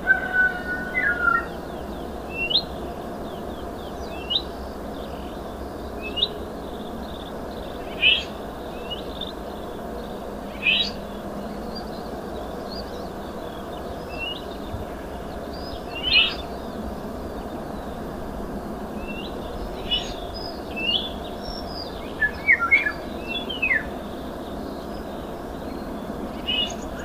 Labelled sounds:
Common Redstart (Phoenicurus phoenicurus)
- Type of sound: call